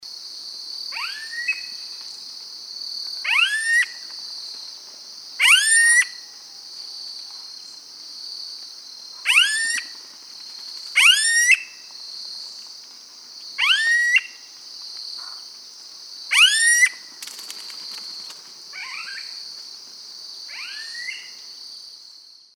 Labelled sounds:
Smooth-billed Ani (Crotophaga ani)
- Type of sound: song
- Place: Ubatuba, SP. Folha Seca, Brazil
- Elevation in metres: 30
- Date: 2001-06-14 08:40
- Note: Calls by 3-4 birds in a cleared and cultivated area in humid forest